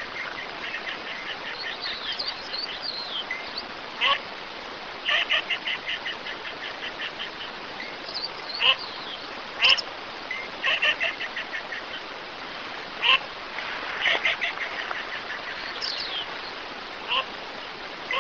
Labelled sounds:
Andean Teal (Anas andium)